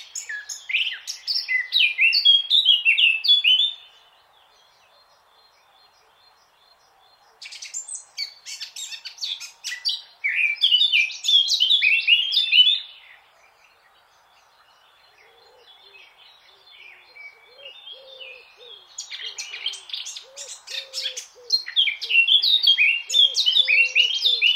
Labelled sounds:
Eurasian Blackcap (Sylvia atricapilla)
- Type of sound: song